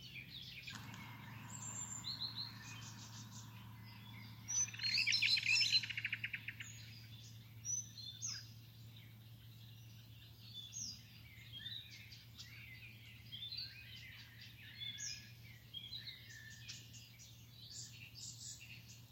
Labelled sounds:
Blyth's Reed Warbler (Acrocephalus dumetorum)
- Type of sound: song